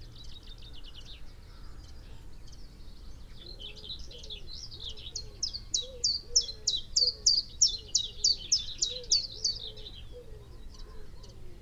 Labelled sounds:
Common Whitethroat (Curruca communis)
- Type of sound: song